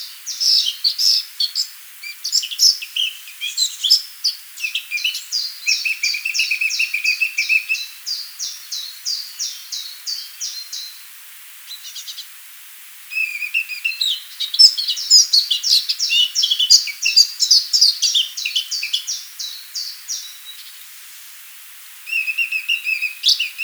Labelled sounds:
Eurasian Blackcap (Sylvia atricapilla)